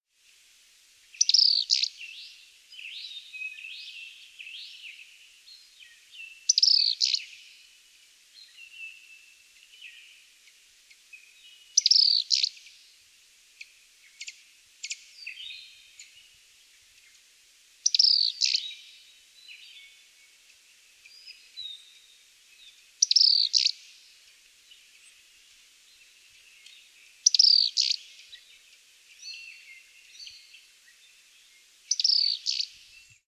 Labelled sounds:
Yellow-billed Tit-Tyrant (Anairetes flavirostris)
- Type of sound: dawn song
- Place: Huaylas, Ancash, Peru
- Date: 2008-07-26 06:30
- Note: ID certainty 100%. (Archiv. tape 532 side A track 100 seq. A)